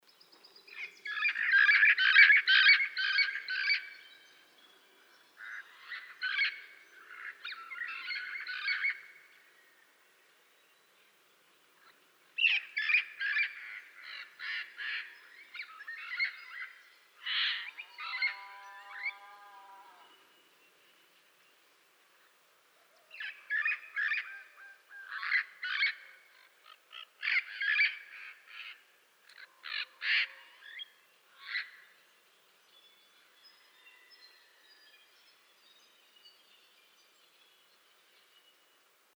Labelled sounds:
Lilac-crowned Amazon (Amazona finschi)
- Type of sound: call
- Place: Rancho Santa Barbara, Sonora, Mexico
- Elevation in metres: 1300
- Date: 2016-03-23 07:12
- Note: calls in flight; 3rd recording of these individuals on this date